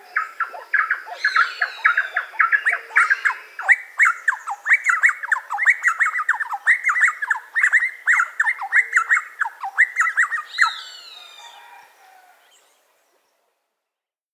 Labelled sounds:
Bicolored Wren (Campylorhynchus griseus)
- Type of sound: song
- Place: Mana Dulce, Cundinamarca, Colombia
- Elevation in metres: 380
- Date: 2020-05-12 07:00